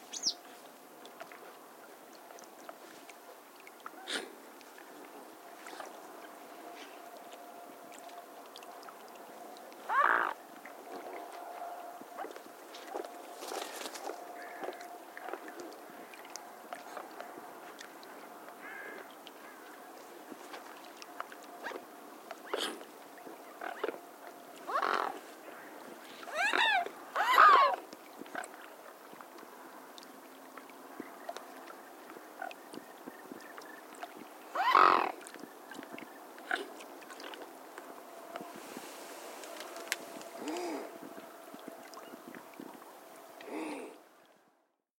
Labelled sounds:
Mute Swan (Cygnus olor)